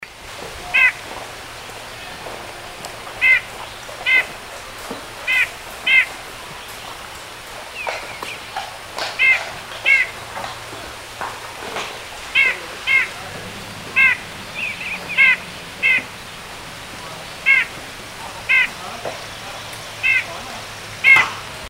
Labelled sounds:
White-breasted Nuthatch (Sitta carolinensis)
- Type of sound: call
- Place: Cades Cove, Great Smoky Mountains National Park, Tennessee, United States
- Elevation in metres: 600
- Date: 2012-06-20
- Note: recorded next to the stables